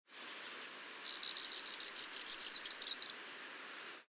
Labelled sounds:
Rufous-vented Yuhina (Yuhina occipitalis)
- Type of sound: call
- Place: Eagle Nest pass area, Arrunachal Pradesh, India
- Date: 2018-03-31 08:00